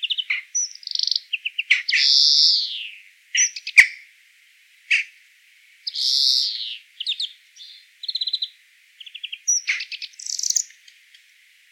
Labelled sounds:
European Greenfinch (Chloris chloris)
- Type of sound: song